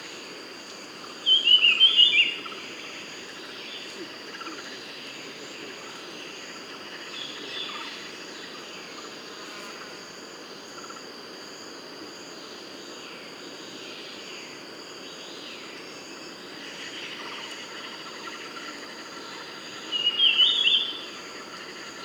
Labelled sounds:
Dusky Fulvetta (Schoeniparus brunneus)
- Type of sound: song
- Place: Nanheng, Taiwan
- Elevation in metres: 1500
- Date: 2020-06-16 08:30